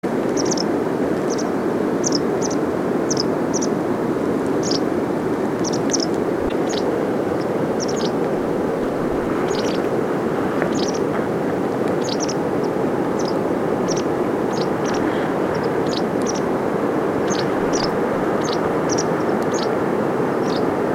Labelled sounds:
White Wagtail (Motacilla alba)
- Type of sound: call
- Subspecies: ocularis
- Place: Momskiy Natsional'nyy Ulus, Sakha Republic, Russian Federation
- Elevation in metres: 750
- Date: 2021-06-23 07:00